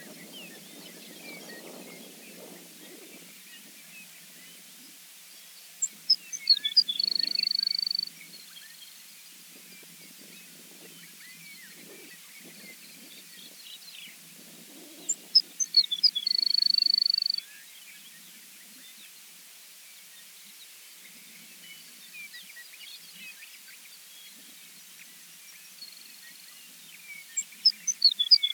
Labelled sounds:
Baird's Sparrow (Centronyx bairdii)
- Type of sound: song